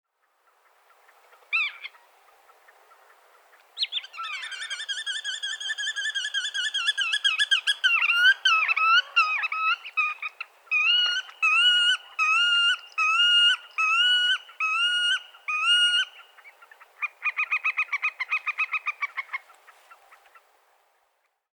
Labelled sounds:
Black-tailed Godwit (Limosa limosa)
- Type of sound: call
- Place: Gmina Szreńsk (near Przychód), Mława County, Masovian Voivodeship, Poland
- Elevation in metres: 110
- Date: 2015-05-04 21:30